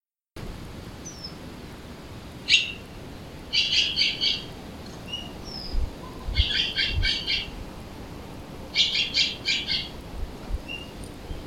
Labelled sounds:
Taiwan Blue Magpie (Urocissa caerulea)
- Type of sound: call
- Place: Taiwan, Nantou County, Taiwan Province
- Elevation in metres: 700
- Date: 2020-02-25 16:30